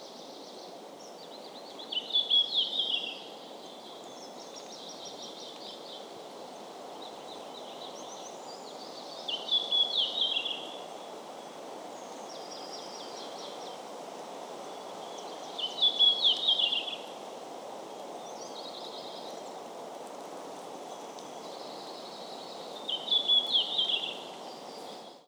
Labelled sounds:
Red-flanked Bluetail (Tarsiger cyanurus)
- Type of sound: song